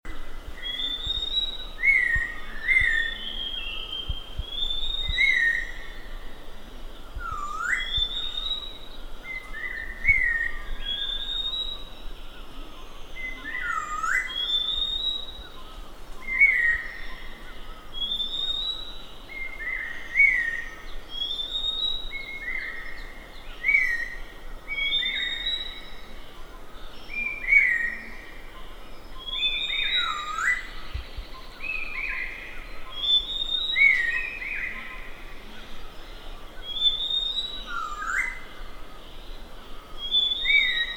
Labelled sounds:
Grey-sided Laughingthrush (Pterorhinus caerulatus)
- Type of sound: call, song
- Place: Eaglenest Wildlife Sanctuary, Arunachal Pradesh, India
- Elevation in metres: 1900
- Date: 2012-04-24 16:00